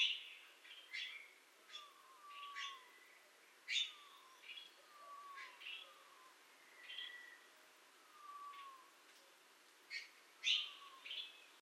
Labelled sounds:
Montezuma Quail (Cyrtonyx montezumae)